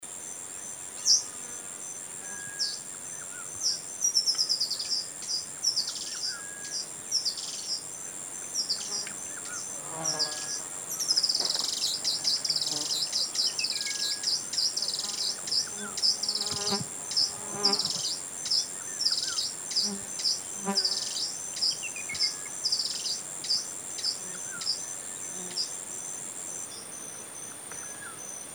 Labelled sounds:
American Pygmy Kingfisher (Chloroceryle aenea)
- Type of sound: call, song
- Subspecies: aenea
- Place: Estrada Perdida, Parque Nacional do Viruá, Caracaraí, Roraima, Brazil
- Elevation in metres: 50
- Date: 2013-01-05 18:00